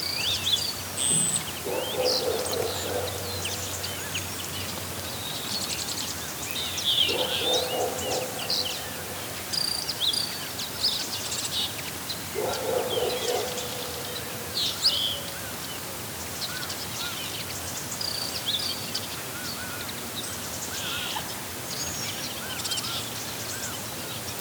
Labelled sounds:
Spotless Starling (Sturnus unicolor)